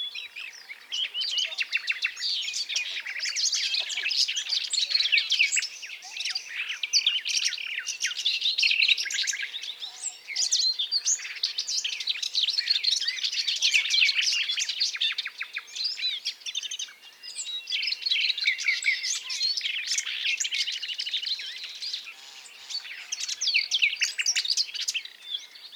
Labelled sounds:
Common Whitethroat (Curruca communis)